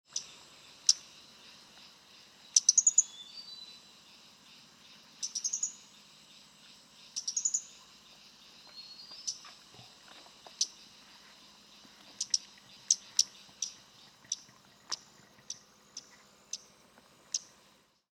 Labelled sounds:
Fire-breasted Flowerpecker (Dicaeum ignipectus)
- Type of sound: call
- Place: Old road area. Fraser's Hill (Bukit Fraser), Pahang, Malaysia
- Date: 2014-05-25 16:00